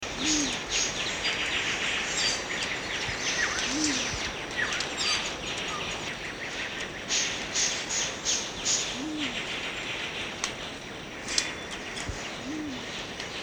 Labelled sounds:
Metallic Pigeon (Columba vitiensis)
- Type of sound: song
- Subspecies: halmaheira
- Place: Hauta, Makira, Solomon Islands
- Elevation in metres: 700
- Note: co-ordinates from google earth but should be close